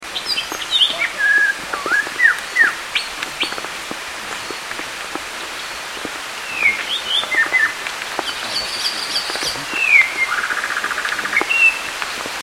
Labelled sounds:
White-vented Shama (Copsychus niger)
- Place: Near Sabang, Palawan, Philippines
- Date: 2009-04-24 17:00